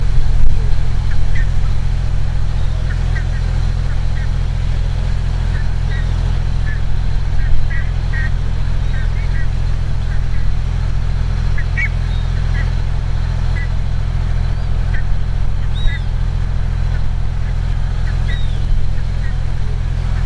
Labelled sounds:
Buff-necked Ibis (Theristicus caudatus)
- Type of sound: call
- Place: Rock View Lodge, Annai, Guyana
- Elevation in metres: 100
- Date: 2010-03-13 13:15